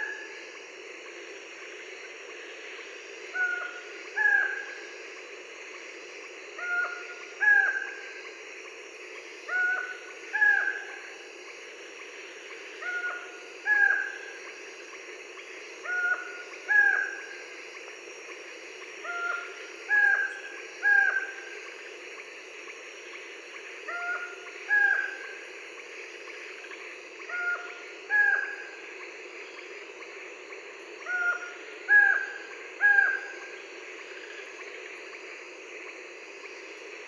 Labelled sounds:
Lined Forest Falcon (Micrastur gilvicollis)
- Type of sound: song